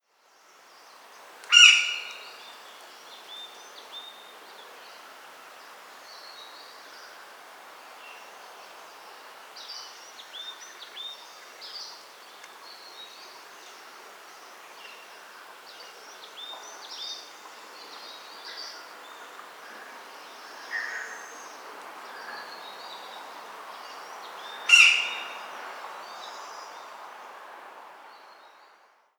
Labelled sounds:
Greater Yellownape (Chrysophlegma flavinucha)
- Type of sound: call
- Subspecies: flavinucha
- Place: Kathmandu, Shivapuri Reserve, Nepal
- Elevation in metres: 1650
- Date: 2023-03-24 07:18